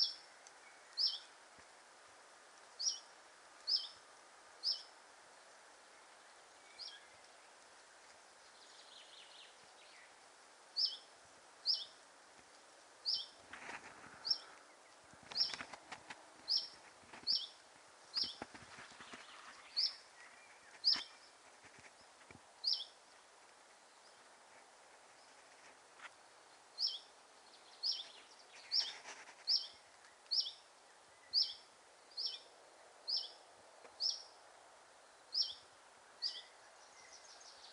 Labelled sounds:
Common Chiffchaff (Phylloscopus collybita)
- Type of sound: call